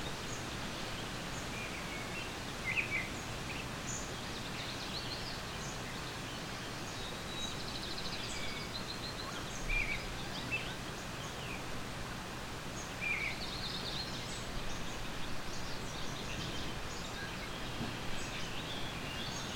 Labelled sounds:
Baltimore Oriole (Icterus galbula)
- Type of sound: song